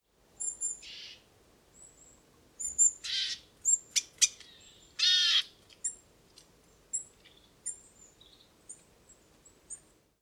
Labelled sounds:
Willow Tit (Poecile montanus)
- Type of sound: call
- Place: Stor-Bränntjärnmyran, Vindeln Municipality, Västerbottens län, Sweden
- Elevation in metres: 220
- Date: 2020-11-11 10:00